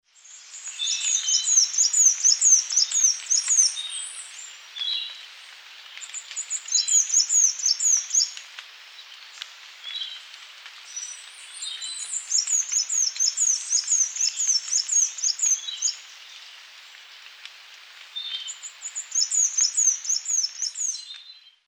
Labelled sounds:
Capped Conebill (Conirostrum albifrons)
- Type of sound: dawn song
- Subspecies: atrocyaneum
- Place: Napo: 'Cabañas San Isidro', 1-2 km SW Cosanga, Ecuador
- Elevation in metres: 2050